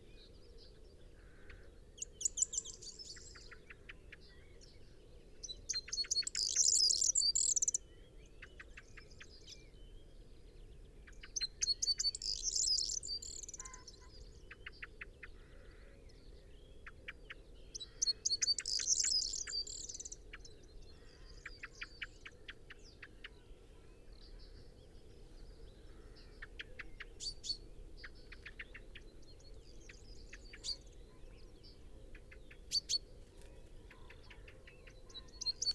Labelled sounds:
Corn Bunting (Emberiza calandra)
- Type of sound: song